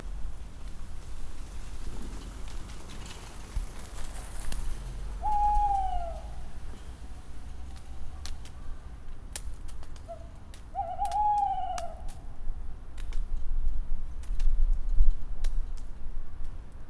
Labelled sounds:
Tawny Owl (Strix aluco)
- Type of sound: song
- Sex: male
- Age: adult
- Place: Volkspark Schönholzer Heide (near Berlin), Berlin, Germany
- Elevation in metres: 50
- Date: 2022-10-31 17:45
- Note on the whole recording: Managed mixed wood area. Shortly after sunset. Quite misty. In the background, halloween party going on. Normalized at -1 dB. No filters